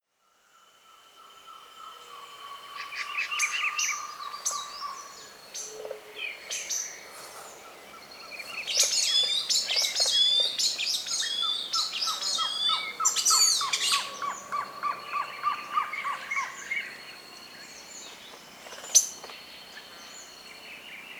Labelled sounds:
Magpie Tanager (Cissopis leverianus)
- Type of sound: flight call, song
- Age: adult
- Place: Libertador General San Martín Department, Misiones, Misiones Province, Argentina
- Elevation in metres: 170
- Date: 2020-09-17 12:30
- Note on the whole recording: Un grupo forrajeando en el borde de selva a media altura. Aleteos, distintas vocalizaciones y llamadas. Reserva Privada Curindy